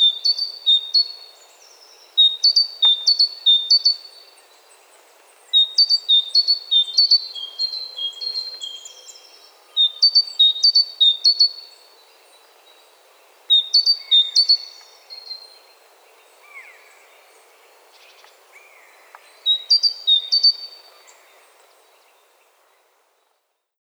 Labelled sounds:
Great Tit (Parus major)
- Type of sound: song